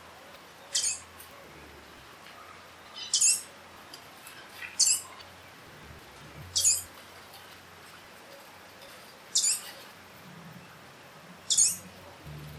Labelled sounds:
Swallow Tanager (Tersina viridis)
- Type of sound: call
- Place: Reserva do Setor Sítio de Recreio Caraíbas-Goiânia, Goiás, Brazil
- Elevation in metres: 750
- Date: 2022-08-03 17:05